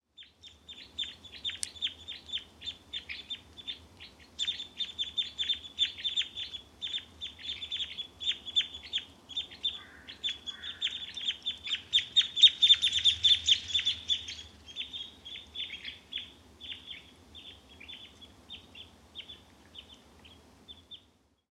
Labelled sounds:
Parrot Crossbill (Loxia pytyopsittacus)
- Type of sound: flight call
- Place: Sönnerstgrundet, Umeå, Västerbottens län, Sweden
- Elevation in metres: 0
- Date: 2023-10-19 12:00
- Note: SNR 50dB (ISO/ITU). Call type N21